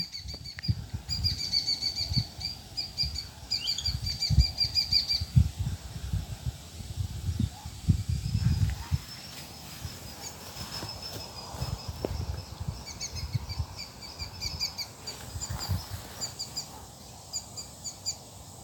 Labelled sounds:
White-throated Honeyeater (Melithreptus albogularis)
- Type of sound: call
- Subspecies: albogularis
- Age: adult
- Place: Charles Darwin National Park, Australia
- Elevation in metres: 10
- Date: 2022-11-27 18:20
- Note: mobbing call